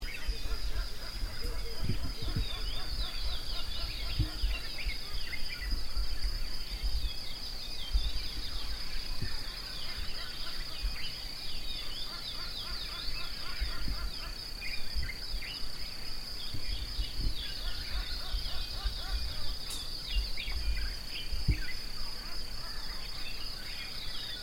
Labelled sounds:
Black-and-white-casqued Hornbill (Bycanistes subcylindricus)
- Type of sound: song
- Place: Mbam et Djerem National Park, island near second camp, riparian vegetation., Cameroon
- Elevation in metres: 750
- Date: 2019-03-06 07:00